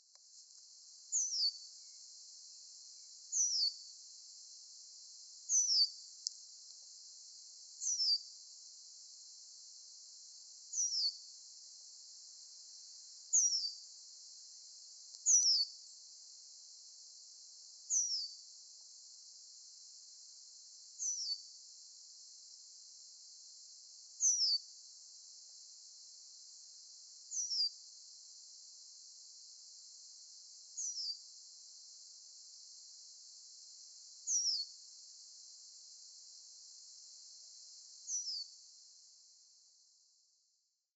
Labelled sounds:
Grey-crowned Yellowthroat (Geothlypis poliocephala)
- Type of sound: call
- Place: Rio Sapo, Morazan, El Salvador
- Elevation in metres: 750
- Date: 2013-01-31 08:00
- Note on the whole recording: Two recordings. Amplified recordings